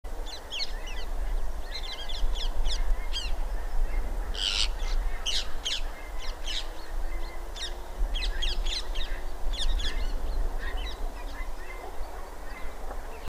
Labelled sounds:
Rose-ringed Parakeet (Psittacula krameri)
- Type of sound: flight call
- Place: espartinas, sevilla, andalucía, Spain
- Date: 2017-01-13